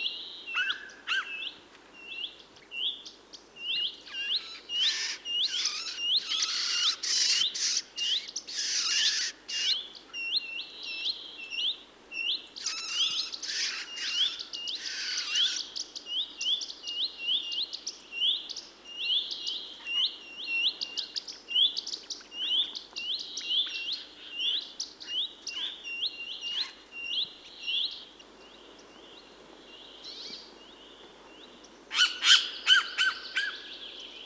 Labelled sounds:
Siberian Jay (Perisoreus infaustus)
- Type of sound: call